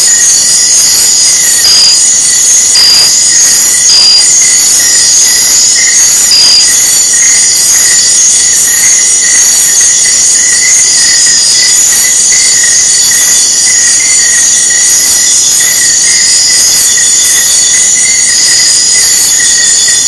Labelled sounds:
Tawny-browed Owl (Pulsatrix koeniswaldiana)
- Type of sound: song